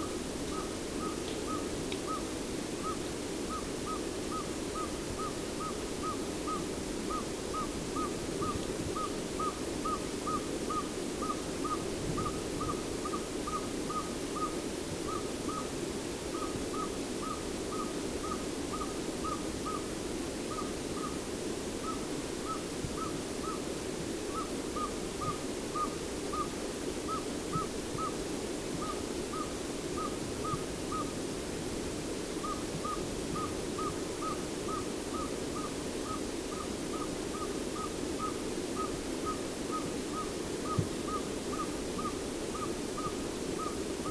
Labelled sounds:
Northern Saw-whet Owl (Aegolius acadicus)
- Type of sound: call